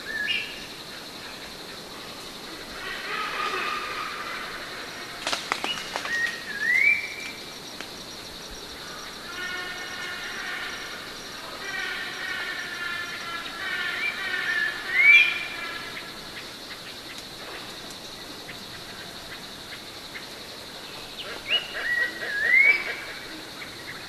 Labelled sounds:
Tanzanian Illadopsis (Illadopsis distans)